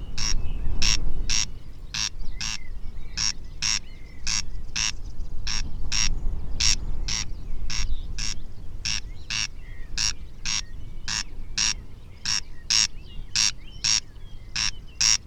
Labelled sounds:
Corn Crake (Crex crex)
- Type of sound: song